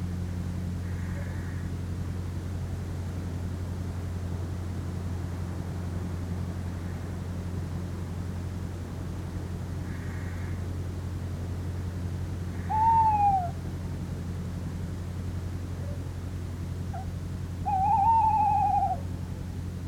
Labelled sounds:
Tawny Owl (Strix aluco)
- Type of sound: song